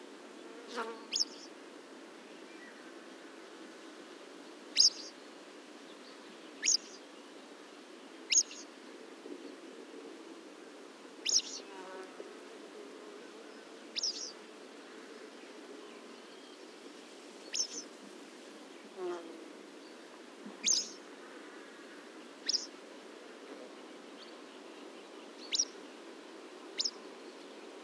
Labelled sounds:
Western Yellow Wagtail (Motacilla flava)
- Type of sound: flight call
- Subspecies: flava
- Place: Seelhausener See, Sachsen, Germany
- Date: 2013-08-01